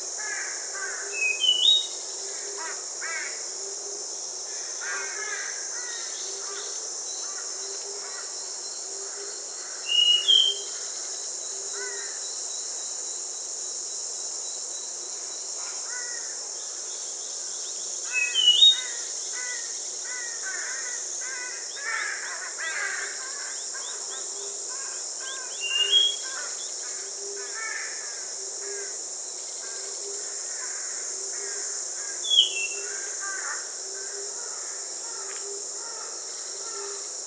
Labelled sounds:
Ryukyu Flycatcher (Ficedula owstoni)
- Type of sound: song